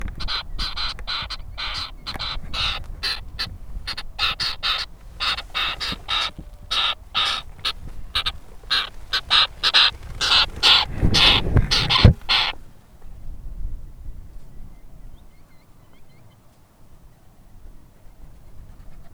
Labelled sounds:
Wilson's Storm Petrel (Oceanites oceanicus)
- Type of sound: song
- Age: adult
- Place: Mayes island, France
- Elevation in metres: 20
- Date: 2022-01-12 00:00